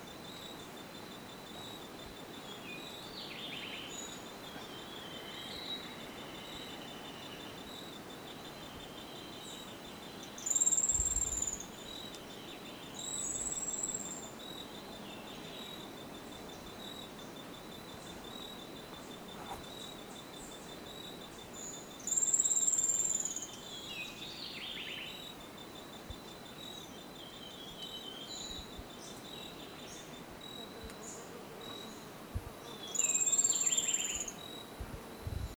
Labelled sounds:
Olivaceous Piculet (Picumnus olivaceus)
- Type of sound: song